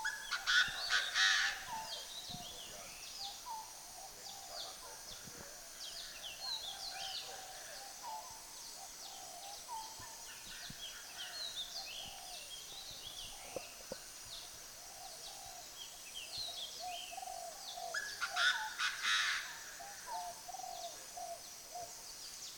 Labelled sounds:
Chinese Francolin (Francolinus pintadeanus)
- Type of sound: call